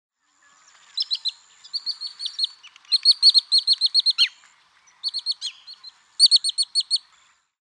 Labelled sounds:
Wood Sandpiper (Tringa glareola)
- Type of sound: flight call
- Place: Lake Awassa, Ethiopia
- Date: 2015-12-16 17:00